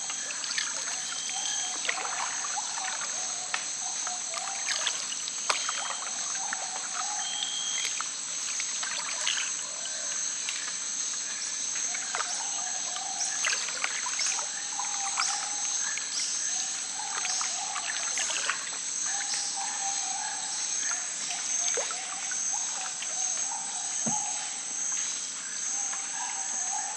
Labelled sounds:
Short-billed Pigeon (Patagioenas nigrirostris)
- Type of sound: song